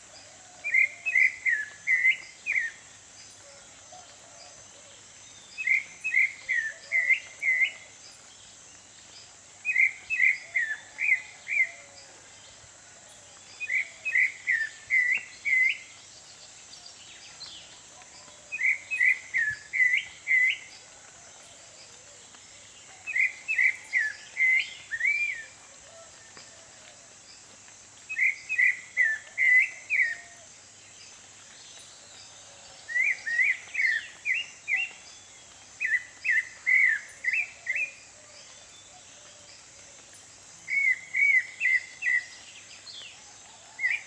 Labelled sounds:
Pale-breasted Thrush (Turdus leucomelas)
- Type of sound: song
- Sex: male
- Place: Roura, Arrondissement de Cayenne, French Guiana
- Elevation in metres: 30
- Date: 2022-11-07 09:00